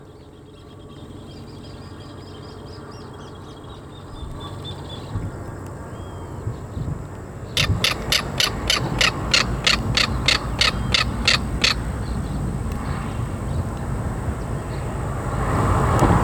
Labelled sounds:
Crested Caracara (Caracara plancus)
- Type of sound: call, song
- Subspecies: plancus
- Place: Victoria, Entre Ríos, Argentina
- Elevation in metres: 10
- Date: 2017-05-21 15:30